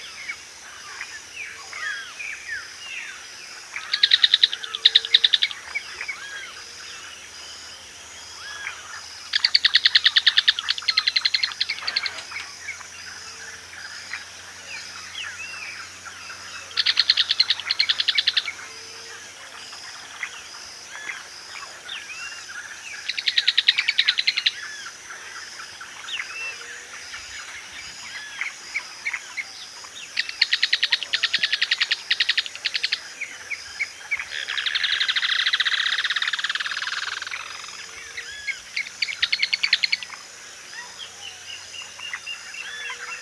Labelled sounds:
Yellow-chinned Spinetail (Certhiaxis cinnamomeus)
- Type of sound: call